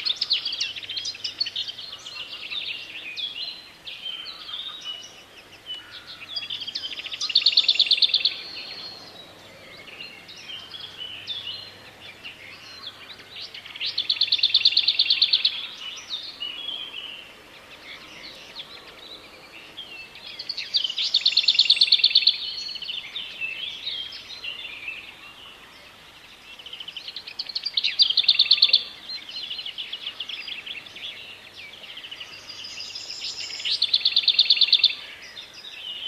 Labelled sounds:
Lesser Whitethroat (Curruca curruca)
- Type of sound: song